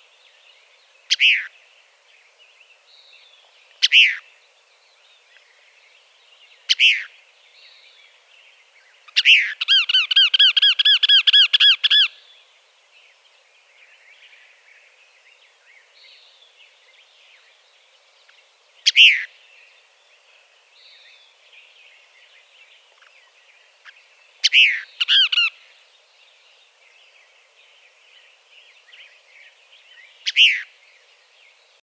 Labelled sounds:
Cassin's Kingbird (Tyrannus vociferans)
- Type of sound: song